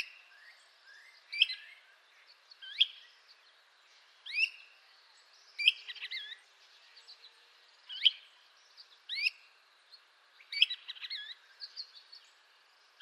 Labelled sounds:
Nutting's Flycatcher (Myiarchus nuttingi)
- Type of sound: dawn song